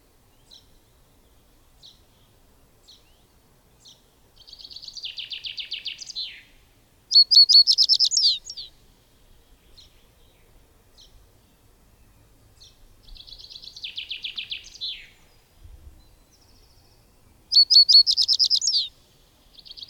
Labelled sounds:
Common Reed Bunting (Emberiza schoeniclus)
- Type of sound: song